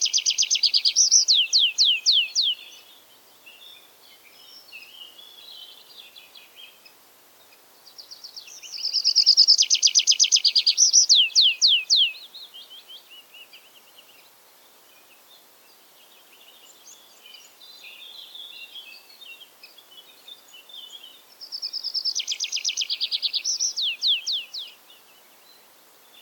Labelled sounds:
Tree Pipit (Anthus trivialis)
- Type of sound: song